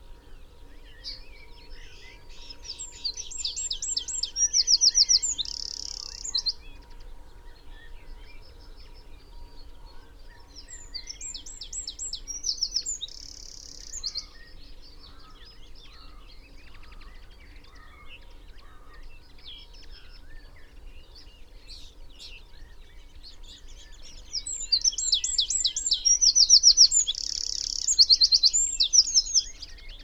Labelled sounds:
Eurasian Wren (Troglodytes troglodytes)
- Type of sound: song
- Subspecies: troglodytes
- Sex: male
- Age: adult
- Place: Ryedale District (near Helperthorpe), North Yorkshire, England, United Kingdom
- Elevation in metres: 80
- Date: 0020-04-19 05:22
- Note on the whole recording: Wren song ... xlr mics in SASS to Zoom H5 ... not filtered ... background noise ... SASS wedged in crook of tree ... taken from extended recording